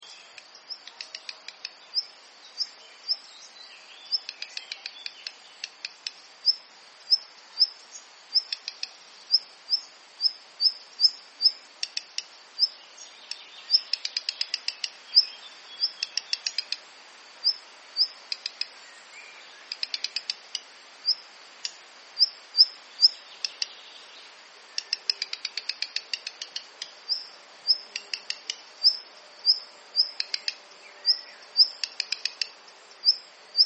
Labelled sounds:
Black Redstart (Phoenicurus ochruros)
- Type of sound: call
- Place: Paslières, Puy-de-Dôme, Auvergne-Rhône-Alpes, France
- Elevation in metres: 400
- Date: 2020-05-18 16:00
- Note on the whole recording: Bird calling from a shrub. Equipment: Sennheiser ME67/K6 + Olympus LS-12 Distance: <5m Edits: -6dB HPF at 1200Hz